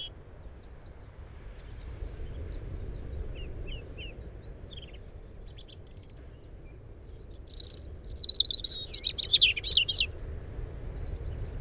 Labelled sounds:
European Robin (Erithacus rubecula)
- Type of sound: song